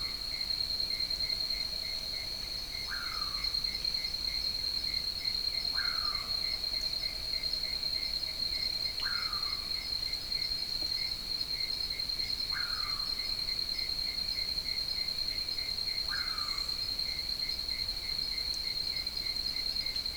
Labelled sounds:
Ocellated Poorwill (Nyctiphrynus ocellatus)
- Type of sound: song